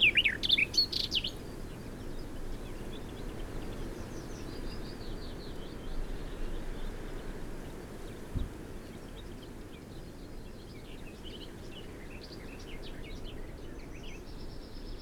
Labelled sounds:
Garden Warbler (Sylvia borin)
- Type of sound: song